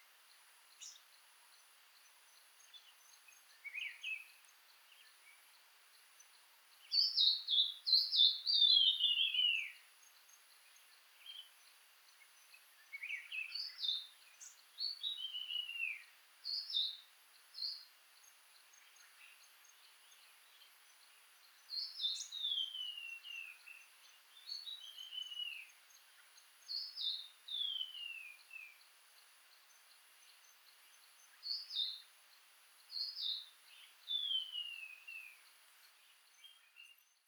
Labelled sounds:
Buff-breasted Babbler (Pellorneum tickelli)
- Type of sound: song